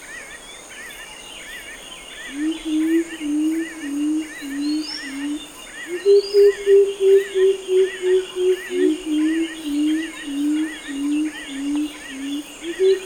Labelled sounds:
Black-throated Coucal (Centropus leucogaster)
- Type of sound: song
- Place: Nyamibe Forest (Bonkro), Ghana
- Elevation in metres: 280
- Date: 2018-02-12 09:00